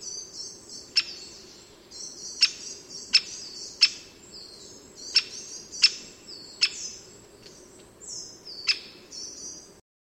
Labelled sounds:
Great Spotted Woodpecker (Dendrocopos major)
- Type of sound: call